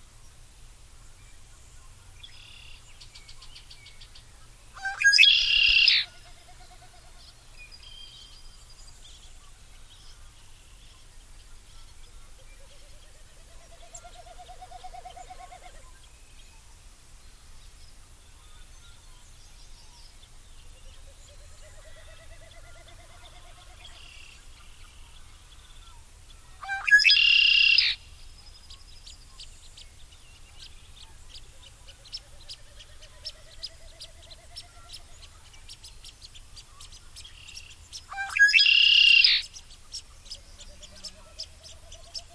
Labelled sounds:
Red-winged Blackbird (Agelaius phoeniceus)